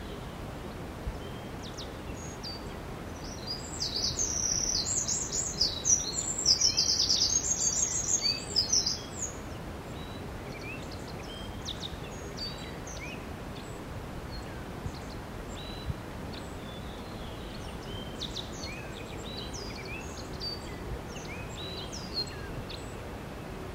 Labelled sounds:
Eurasian Wren (Troglodytes troglodytes)
- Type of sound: song